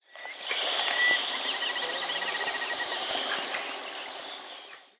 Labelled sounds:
Terek Sandpiper (Xenus cinereus)
- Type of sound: song
- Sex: male
- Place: Vilhelmina Municipality, Västerbottens län, Sweden
- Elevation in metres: 600
- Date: 2021-06-20 16:30